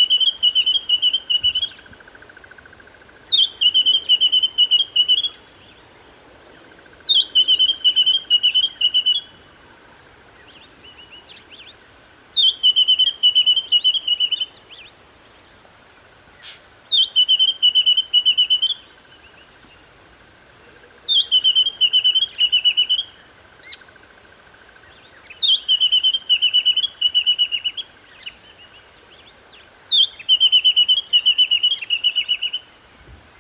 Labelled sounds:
White-browed Scrub Robin (Cercotrichas leucophrys)
- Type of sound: song